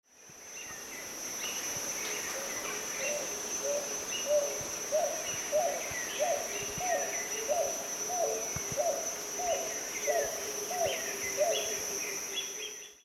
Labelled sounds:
Narina Trogon (Apaloderma narina)
- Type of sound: song
- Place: Nykaweri Forest, Narok County, Kenya
- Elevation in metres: 1800
- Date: 2017-11-30 09:00